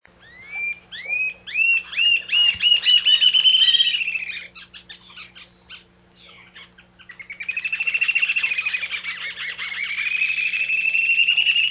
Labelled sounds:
Rufous-tailed Jacamar (Galbula ruficauda)
- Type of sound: song
- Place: Barbalha, Chapado do Araripe, south of Ceará State., Brazil
- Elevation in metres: 650
- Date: 2004-12-26